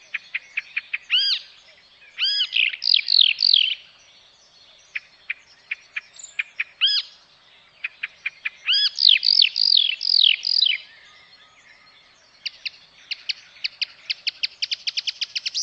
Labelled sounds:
Marsh Warbler (Acrocephalus palustris)
- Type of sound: song